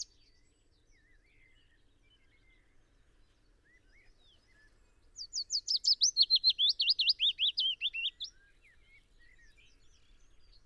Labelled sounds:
Willow Warbler (Phylloscopus trochilus)
- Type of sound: song